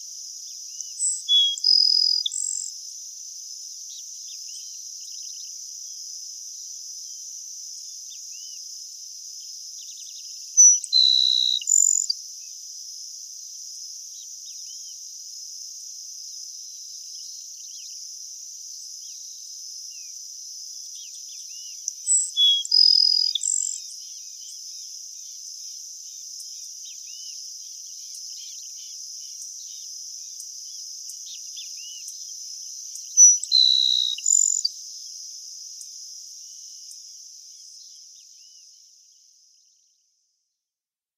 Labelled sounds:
Grassland Sparrow (Ammodramus humeralis)
- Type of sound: song